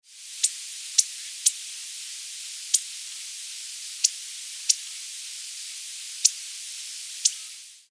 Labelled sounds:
Cinereous Warbling Finch (Microspingus cinereus)
- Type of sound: song
- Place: Guasayan, Santiago del Estero, Argentina
- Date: 2003-06-15